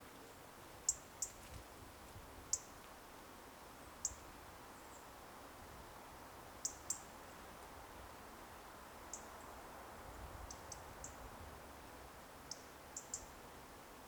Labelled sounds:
European Robin (Erithacus rubecula)
- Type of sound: call
- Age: adult
- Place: Gmina Rydzyna (near Kąkolewo), leszczyński, Wielkopolskie, Poland
- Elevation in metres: 130
- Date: 2021-08-15 12:40
- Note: Coniferous forest. Recorder Zoom H5+Sennheiser MKE600. No edit